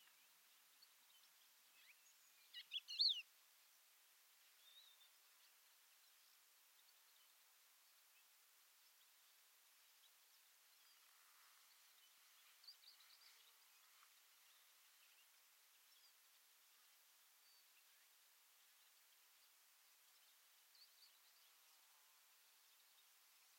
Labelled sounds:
Thekla's Lark (Galerida theklae)